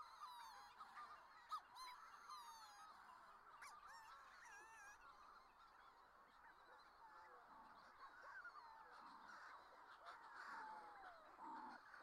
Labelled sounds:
Manx Shearwater (Puffinus puffinus)
- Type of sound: call